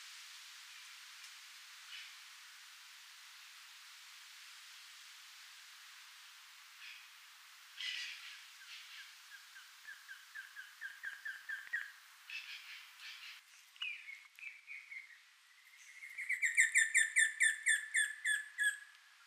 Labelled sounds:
Buff-throated Woodcreeper (Xiphorhynchus guttatus)